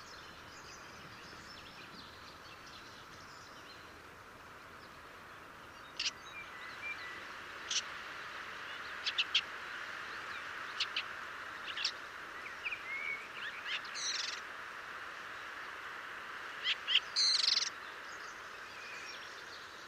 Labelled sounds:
Woodchat Shrike (Lanius senator)
- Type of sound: song